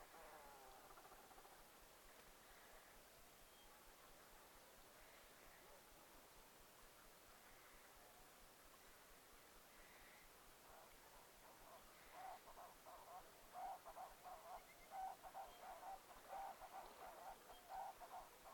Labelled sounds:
Slender-billed Prion (Pachyptila belcheri)
- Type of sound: song